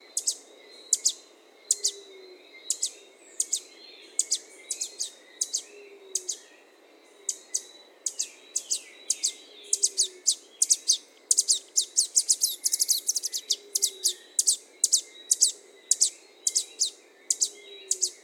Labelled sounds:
St. Lucia Warbler (Setophaga delicata)
- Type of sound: begging call
- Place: Balata, Gros Islet, St Lucia
- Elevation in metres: 40
- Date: 2005-07-16 06:30